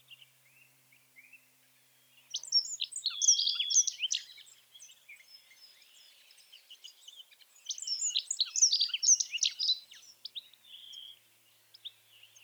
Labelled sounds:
Dunnock (Prunella modularis)
- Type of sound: song